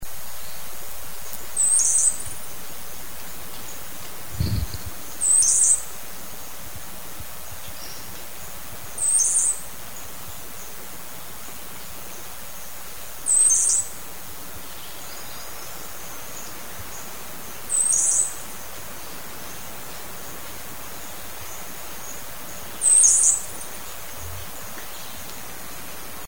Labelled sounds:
Uniform Finch (Haplospiza unicolor)
- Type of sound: song
- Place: Boraceia Biological Station, SP state, Brazil
- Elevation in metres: 890